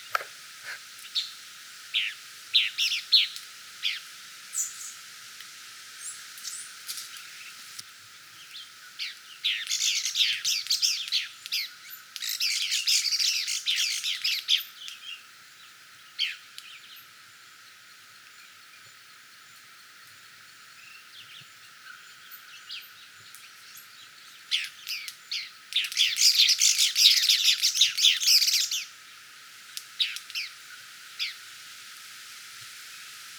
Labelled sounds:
Three-striped Flycatcher (Conopias trivirgatus)
- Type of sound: song